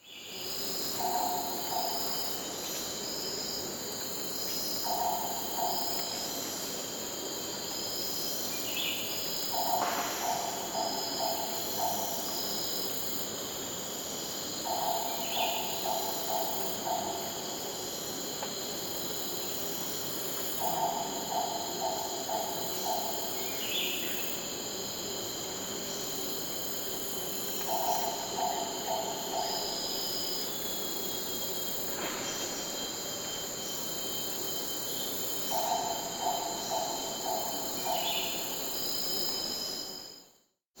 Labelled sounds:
Red-throated Barbet (Psilopogon mystacophanos)
- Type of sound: song
- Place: Kubah National Park, near Kuching, Sarawak, Malaysia
- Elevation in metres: 300
- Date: 2011-10-13 09:00